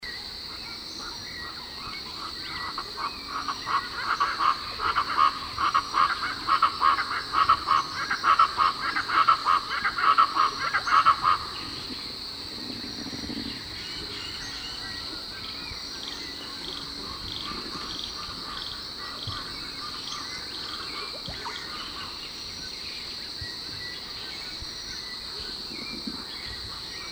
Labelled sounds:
Speckled Chachalaca (Ortalis guttata)
- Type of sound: song
- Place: Reserva Extrativista Alto Juruá. Foz do Breu, Brazil
- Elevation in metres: 240
- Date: 1999-09-11 06:49
- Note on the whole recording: terra firme forest edge